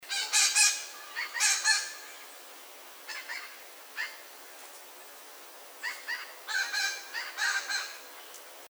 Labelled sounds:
Sulawesi Hornbill (Rhabdotorrhinus exarhatus)
- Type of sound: call
- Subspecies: sanfordi
- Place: Bantimurung - Bulusaraung National Park, Maros, South Sulawesi, Indonesia
- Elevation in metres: 240
- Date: 2014-09-29 06:54
- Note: Same bird as XC203648 or another with it